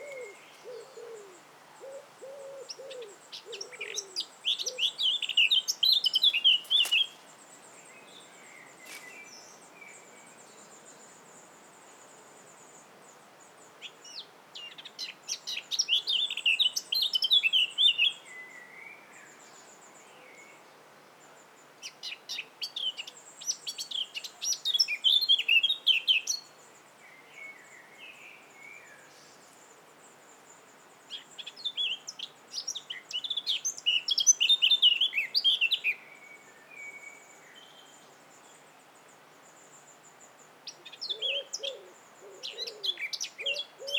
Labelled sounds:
Eurasian Blackcap (Sylvia atricapilla)
- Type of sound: song